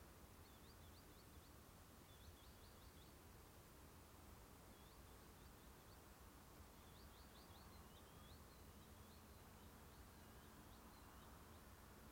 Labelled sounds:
Green Sandpiper (Tringa ochropus)
- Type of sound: nocturnal flight call
- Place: Middelburg, Middelburg, Zeeland, Netherlands
- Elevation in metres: 0
- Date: 2020-06-11 23:33